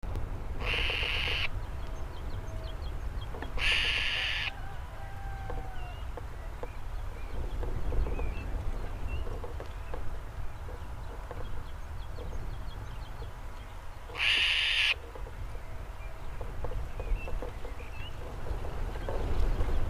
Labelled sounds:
Black-winged Kite (Elanus caeruleus)
- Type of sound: call, flight call
- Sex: female, male
- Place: espartinas, sevilla, andalucía, Spain
- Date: 2017-03-14